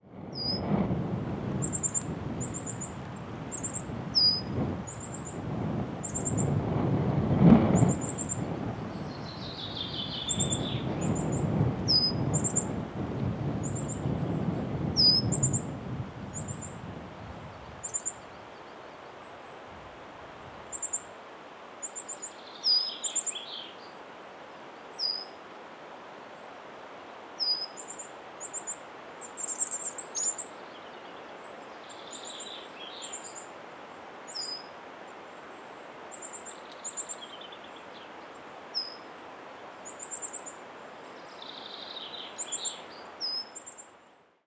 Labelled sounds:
Goldcrest (Regulus regulus)
- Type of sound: call
- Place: Ribagorza/Ribagorça (near Benasque), Huesca, Aragón, Spain
- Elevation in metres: 1800
- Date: 2021-04-04 09:30